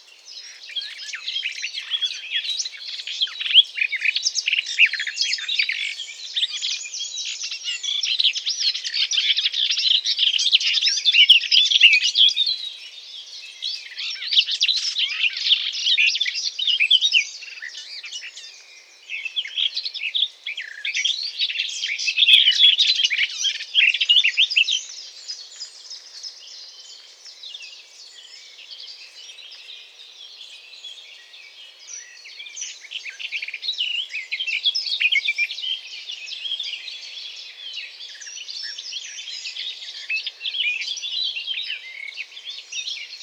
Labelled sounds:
Eurasian Blackcap (Sylvia atricapilla)